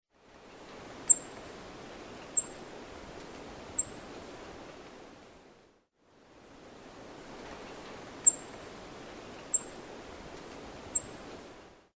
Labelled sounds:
Bronzy Inca (Coeligena coeligena)
- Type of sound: song
- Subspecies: obscura
- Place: Napo: 'Cabañas San Isidro', 1-2 km SW Cosanga, Ecuador
- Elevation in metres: 1900